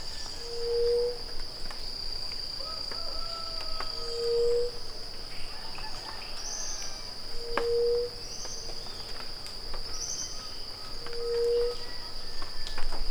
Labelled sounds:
Pallid Dove (Leptotila pallida)
- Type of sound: song